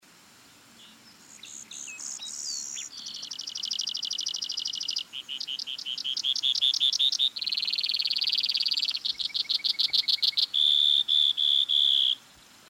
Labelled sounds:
Brewer's Sparrow (Spizella breweri)
- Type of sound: song
- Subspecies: breweri
- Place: Hunter Mountain, Death Valley National Park, Inyo County, United States
- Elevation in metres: 2300
- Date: 1995-05-12